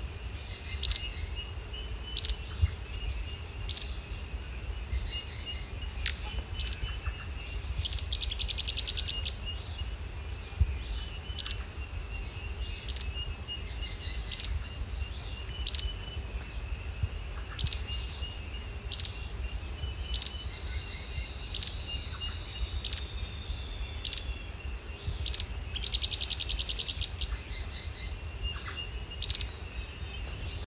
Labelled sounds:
White-throated Tyrannulet (Mecocerculus leucophrys)
- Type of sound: dawn song